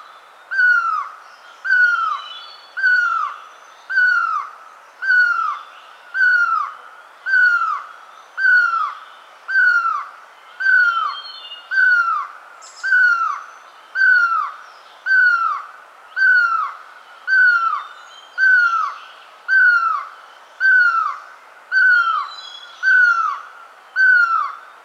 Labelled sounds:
Great Barbet (Psilopogon virens)
- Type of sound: song